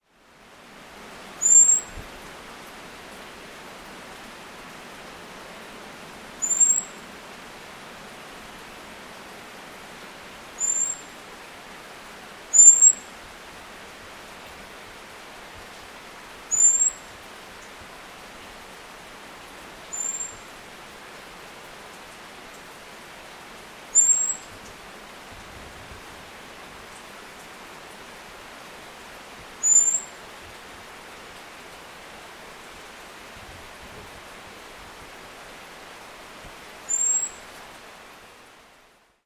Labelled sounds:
Wrenthrush (Zeledonia coronata)
- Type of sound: call
- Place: Quetzal Valley Cabins, San Gerrado, Costa Rica
- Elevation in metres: 2900
- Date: 2015-07-28 12:00
- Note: Heard and then seen by using playback. Two birds on edge of trail in very dense vegetation by small stream. Trail down from Quetzal Valley Cabins